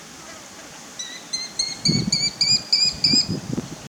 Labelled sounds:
Rufous-thighed Hawk (Accipiter erythronemius)
- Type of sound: call
- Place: Establecimiento San Juan, Argentina
- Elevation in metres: 150
- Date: 2019-03-17 15:00